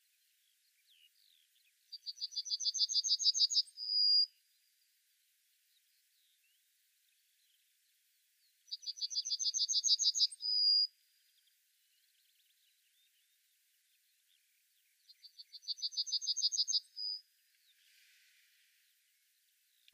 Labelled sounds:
Yellowhammer (Emberiza citrinella)
- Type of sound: song